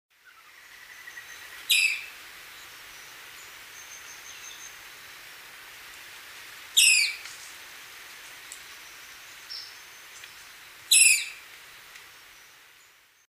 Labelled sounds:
Spotted Woodcreeper (Xiphorhynchus erythropygius)
- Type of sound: call
- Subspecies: aequatorialis
- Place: Esmeraldas: Río Negro Chico, S of Alto Tambo, Ecuador
- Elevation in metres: 1100